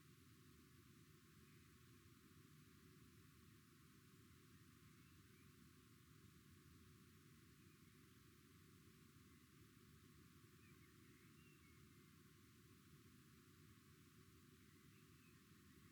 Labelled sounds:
Common Blackbird (Turdus merula)
- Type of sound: dawn song